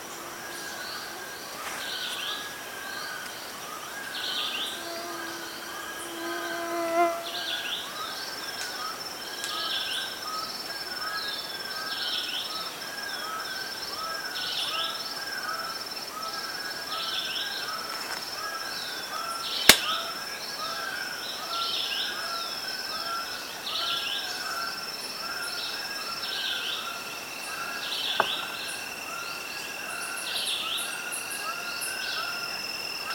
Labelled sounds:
Rufous-naped Greenlet (Pachysylvia semibrunnea)
- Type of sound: song